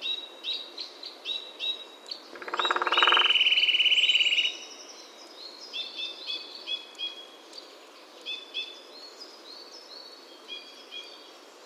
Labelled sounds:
Eurasian Nuthatch (Sitta europaea)
- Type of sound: song